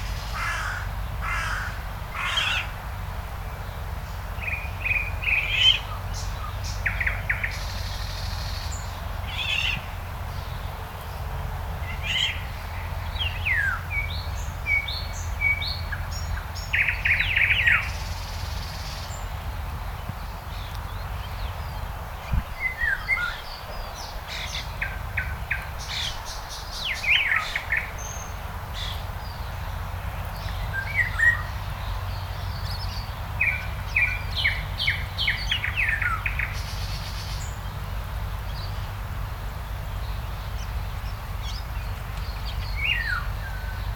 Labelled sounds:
Eurasian Golden Oriole (Oriolus oriolus)